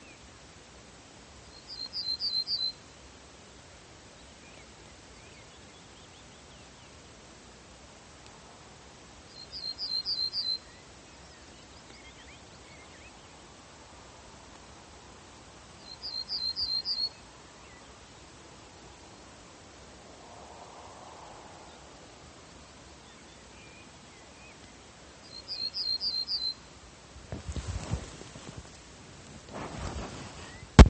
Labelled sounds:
Ortolan Bunting (Emberiza hortulana)
- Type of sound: song